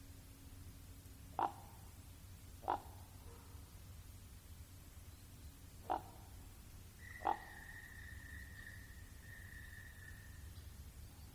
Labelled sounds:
Northern Raven (Corvus corax)
- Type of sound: call